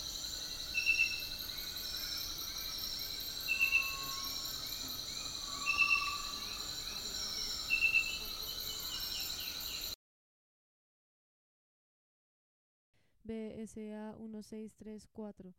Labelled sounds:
White-throated Tinamou (Tinamus guttatus)
- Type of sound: song